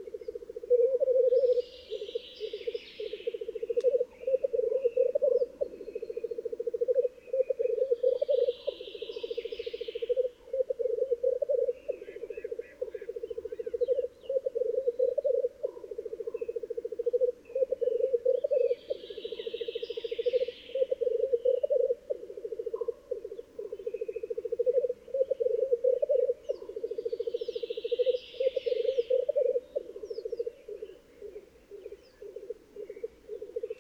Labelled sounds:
Black Grouse (Lyrurus tetrix)
- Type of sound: song